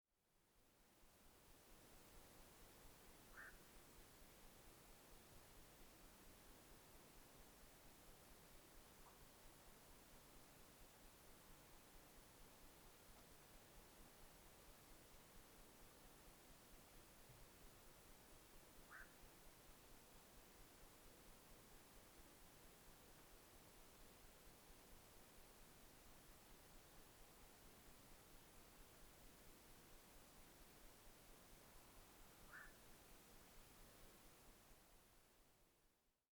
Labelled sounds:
Black-crowned Night Heron (Nycticorax nycticorax)
- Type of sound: nocturnal flight call
- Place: Gmina Narewka (near Siemianówka), Powiat hajnowski, Podlaskie, Poland
- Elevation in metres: 150
- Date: 2021-07-24 00:30